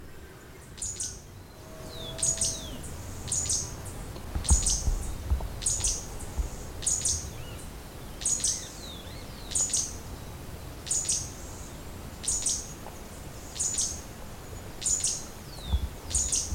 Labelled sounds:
Lesser Violetear (Colibri cyanotus)
- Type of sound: song
- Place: La Cristalina, Aranzazu, Caldas, Colombia
- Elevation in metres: 3300
- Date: 2002-02-20